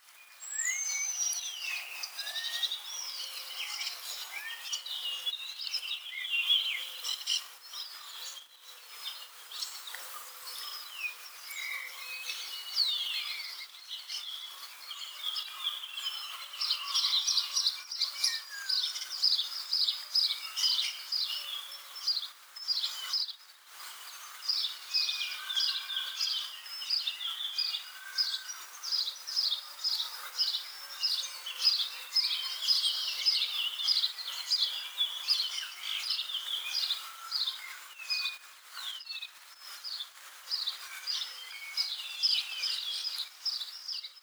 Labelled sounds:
Spotless Starling (Sturnus unicolor)
- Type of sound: call
- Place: Cascais, Lisboa, Portugal
- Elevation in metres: 10
- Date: 2017-08-04 07:45
- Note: a few birds singing from rooftops and lamp posts